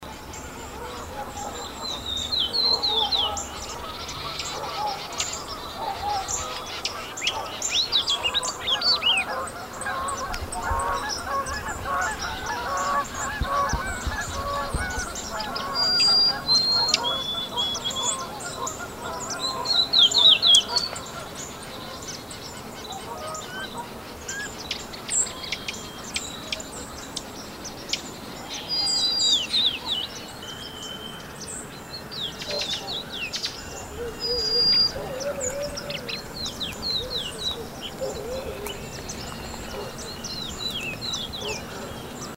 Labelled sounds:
Red Fox Sparrow (Passerella iliaca)
- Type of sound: call, song
- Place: Seven Islands Wildlife Refuge, Knoxville, Tennessee, United States
- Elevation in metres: 200
- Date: 2011-10-26
- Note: Some atempted song by some wintering birds